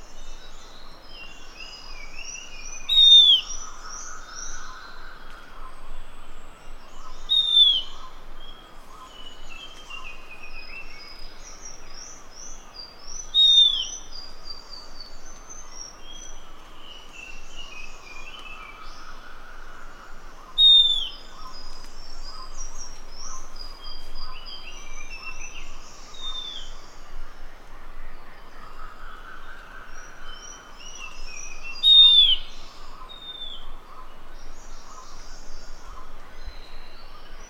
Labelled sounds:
Long-billed Wren-Babbler (Napothera malacoptila)
- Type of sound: call